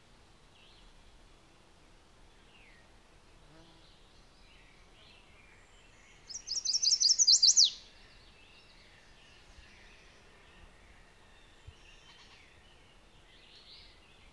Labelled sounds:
Chestnut-sided Warbler (Setophaga pensylvanica)
- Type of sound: song